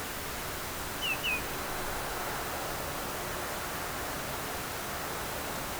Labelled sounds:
Common Greenshank (Tringa nebularia)
- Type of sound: nocturnal flight call
- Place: Esparreguera, Baix Llobregat, Catalunya, Spain
- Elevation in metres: 240
- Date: 2022-10-19 12:30